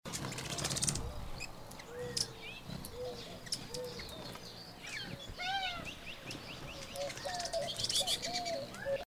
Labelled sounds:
Rivoli's Hummingbird (Eugenes fulgens)
- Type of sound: call
- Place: Portal, Arizona, United States
- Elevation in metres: 1400
- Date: 2009-05-29 18:15
- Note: chase interaction rattle, the second one with a bad House Finch overlay